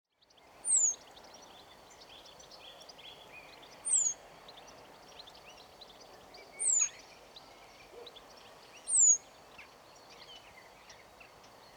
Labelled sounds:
Cirl Bunting (Emberiza cirlus)
- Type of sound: call
- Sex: male
- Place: Cordes-sur-Ciel, Tarn, Occitanie, France
- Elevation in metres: 260
- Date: 2023-03-29 19:05
- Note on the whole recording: High-pass filtered. sd702 + pro mini parabolic + pip mic (em172) + vxlr pro